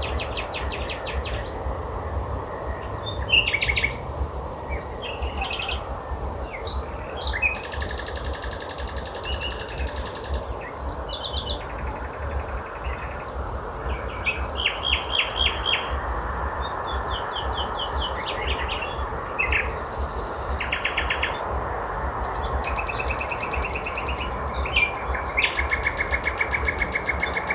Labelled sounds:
Common Nightingale (Luscinia megarhynchos)
- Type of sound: song